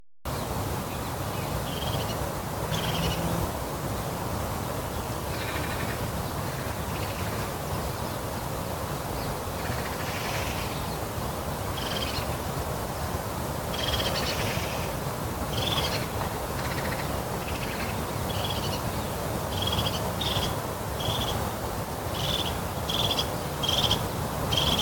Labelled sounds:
European Crested Tit (Lophophanes cristatus)
- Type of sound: song
- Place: Arrondissement de Lille (near Villeneuve-d'Ascq), Nord, Hauts-de-France, France
- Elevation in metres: 30
- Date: 2022-02-01 17:31